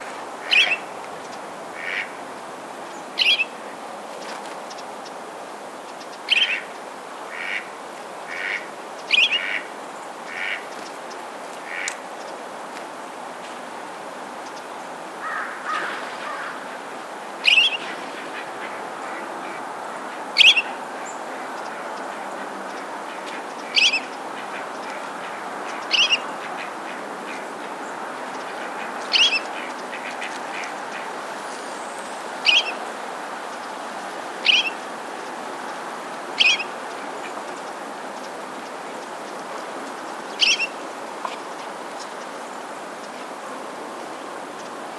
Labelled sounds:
Purple Finch (Haemorhous purpureus)
- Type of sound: call
- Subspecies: californicus
- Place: Bishop, Inyo County, California, United States
- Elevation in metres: 1300
- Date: 2015-11-28 09:35